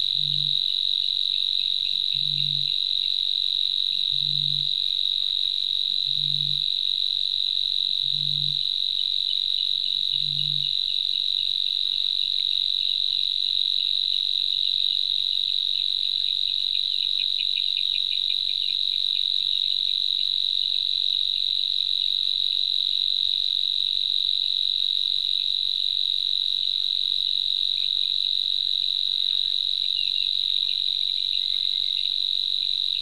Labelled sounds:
Savi's Warbler (Locustella luscinioides)
- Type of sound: song